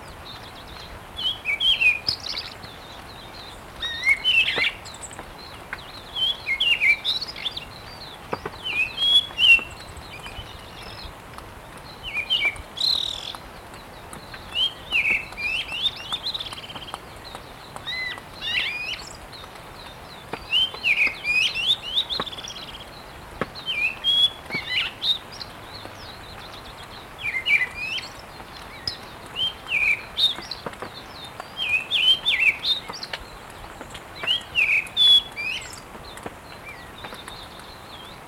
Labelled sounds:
Great Thrush (Turdus fuscater)
- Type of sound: song